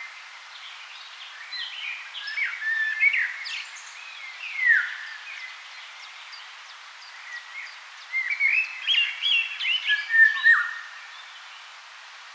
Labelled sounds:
Eurasian Golden Oriole (Oriolus oriolus)